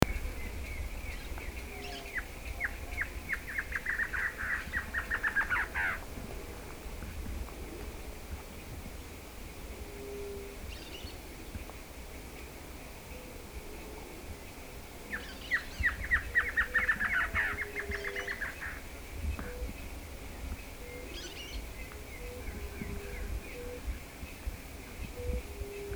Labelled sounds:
Silvery-cheeked Antshrike (Sakesphorus cristatus)
- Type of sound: song
- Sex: female, male
- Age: adult
- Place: Januária, Minas Gerais, Brazil
- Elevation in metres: 650
- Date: 2022-03-01 06:30